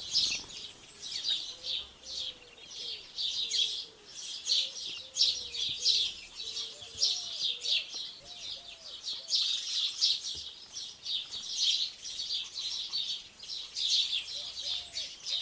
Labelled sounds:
House Sparrow (Passer domesticus)